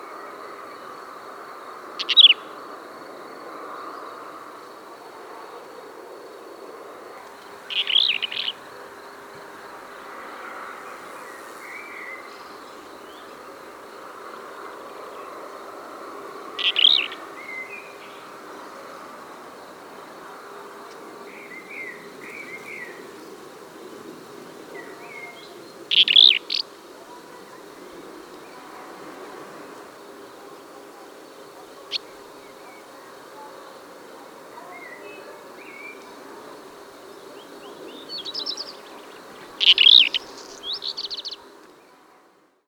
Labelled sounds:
Eastern Black-eared Wheatear (Oenanthe melanoleuca)